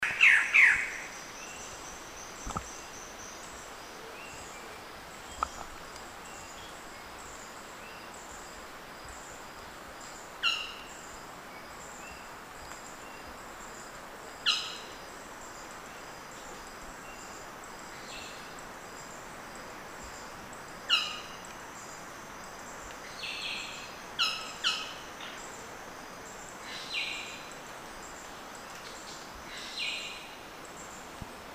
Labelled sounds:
Magnificent Bird-of-paradise (Diphyllodes magnificus)
- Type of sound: call
- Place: Varirata National Park, National Capital District, Papua New Guinea
- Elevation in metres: 700
- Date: 2009-08-02 10:00
- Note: Seems to be a male: the first call is missing first part of call